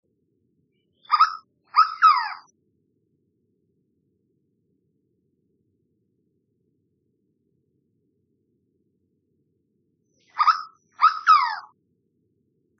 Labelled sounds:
Hooded Berryeater (Carpornis cucullata)
- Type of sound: song
- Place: Alto Ribeira State Park (PETAR), São Paulo State, Brazil
- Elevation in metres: 550
- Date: 2012-11-06 06:30